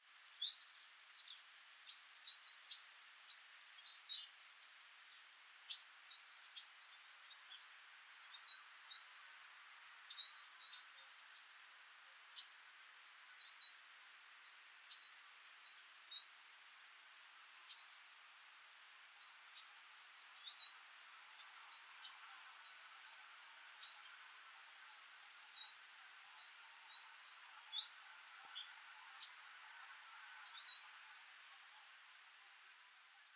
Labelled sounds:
Red-billed Firefinch (Lagonosticta senegala)
- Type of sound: call, song
- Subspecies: senegala
- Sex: male
- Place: Diembéring (dunes), Oussouye, Casamance, Senegal
- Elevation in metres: 10
- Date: 2016-10-12 16:30
- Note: At least one bird calling and softly singing from top of a bungalow, under thatched roof